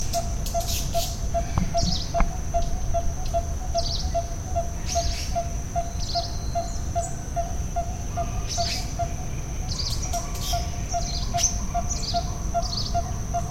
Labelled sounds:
Hainan Blue Flycatcher (Cyornis hainanus)
- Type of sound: call
- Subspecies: hainanus
- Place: Angkor Wat, temple area, Siem Reap, Cambodia
- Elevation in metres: 65
- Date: 2018-11-23 07:39
- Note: Some “electric” sounding calls in the beginning. Also a double call after 1,7 seconds (resembles White Wagtail a bit) – repeted many times. Coppersmith Barbet in the foreground. Recorded inside the surrounding forest of the temple area